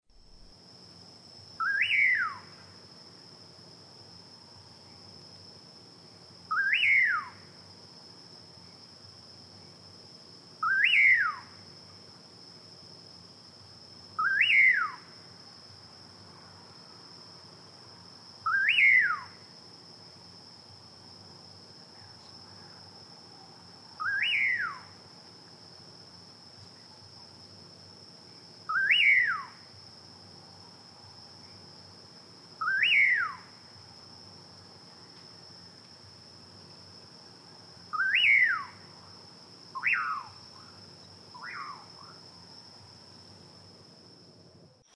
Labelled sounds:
Pauraque (Nyctidromus albicollis)
- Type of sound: call
- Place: Los Alpes, Nicaragua
- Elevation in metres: 450
- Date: 2004-10-15 05:00